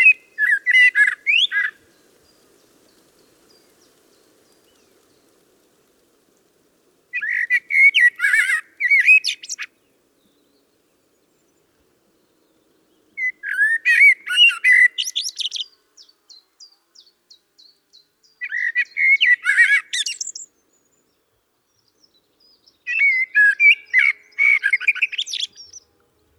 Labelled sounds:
Common Blackbird (Turdus merula)
- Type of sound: song